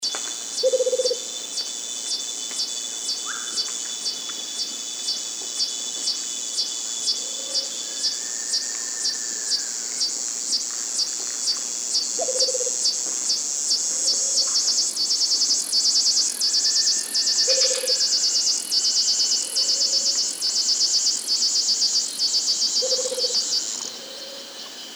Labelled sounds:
Rufous-capped Motmot (Baryphthengus ruficapillus)
- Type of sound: song
- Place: Rio Doce State Forest Park, Minas Gerais, Brazil
- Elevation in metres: 260
- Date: 1998-10-25 09:10